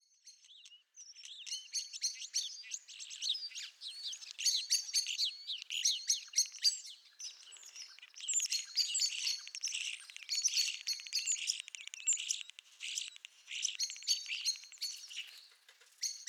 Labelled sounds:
Common Starling (Sturnus vulgaris)
- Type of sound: song
- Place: Great Britain (near Saint Mellons), Cardiff, Wales, United Kingdom
- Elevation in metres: 10
- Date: 2021-11-21 12:25
- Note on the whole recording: Blackbird calling in suburban garden, Starlings singing from the rooftop of a house approx 30 metres away. Recorded with Wildtronics stereo amplified parabolic. HPF applied to remove traffic noise